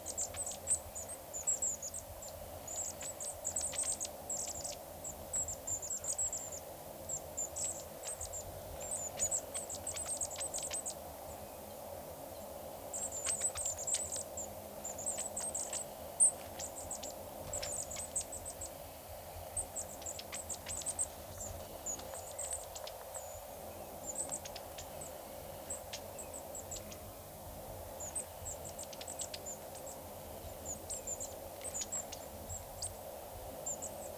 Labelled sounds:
Long-tailed Tit (Aegithalos caudatus)